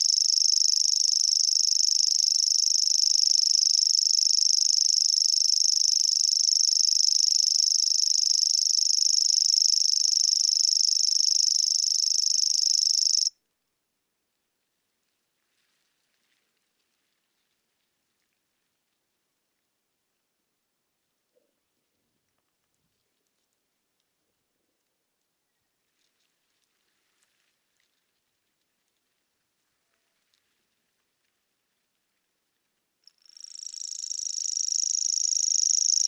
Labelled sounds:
Common Grasshopper Warbler (Locustella naevia)
- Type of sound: song